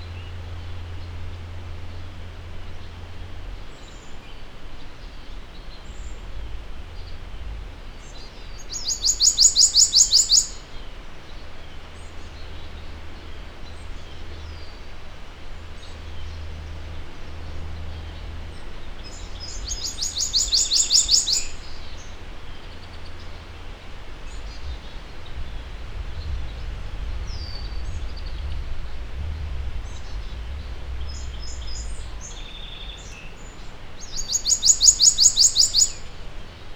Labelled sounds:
Prothonotary Warbler (Protonotaria citrea)
- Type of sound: song